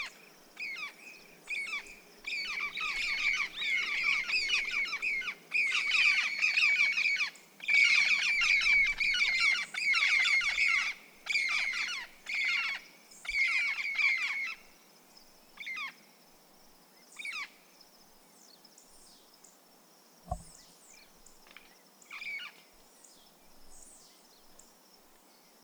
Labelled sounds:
Yellow-faced Parrot (Alipiopsitta xanthops)
- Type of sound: call